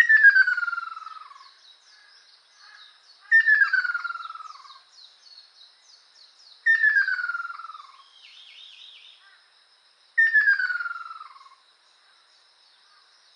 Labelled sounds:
Ruddy Kingfisher (Halcyon coromanda)
- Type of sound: song